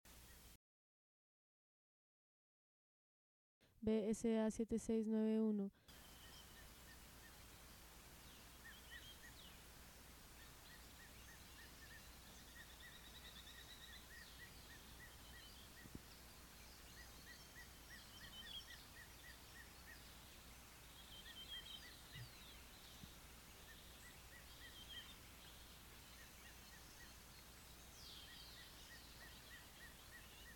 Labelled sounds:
Smoky Bush Tyrant (Myiotheretes fumigatus)
- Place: La Cristalina, Colombia
- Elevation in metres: 3100
- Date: 2002-02-21